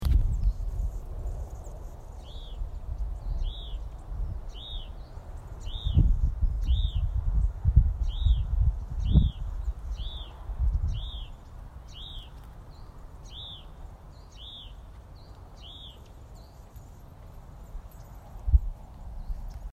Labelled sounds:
Hutton's Vireo (Vireo huttoni)
- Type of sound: call
- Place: San Diego, San Diego County, California, United States
- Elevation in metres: 90
- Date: 2020-03-17 16:52
- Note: I think it might have been a Hutton's vireo, as I saw what I think was a Hutton's vireo in the bush where it was calling from, but there were other birds (like bushtits, song sparrow, California towhee) that were also in the same brush, so it might not have been that. Another reviewer said Hutton's vireo, played for several birding friends and all agreed